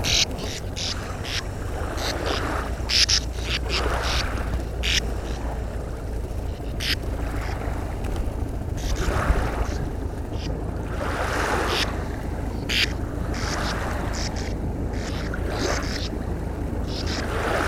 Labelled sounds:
Sand Martin (Riparia riparia)